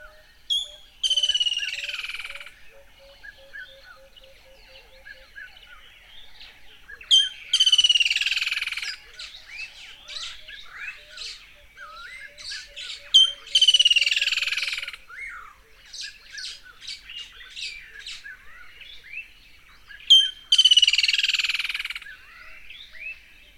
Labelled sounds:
Woodland Kingfisher (Halcyon senegalensis)
- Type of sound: song
- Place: Nyabushozi (near Village), Kiruhura, Western Region, Uganda
- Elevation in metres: 1300
- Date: 2005-11-17 07:00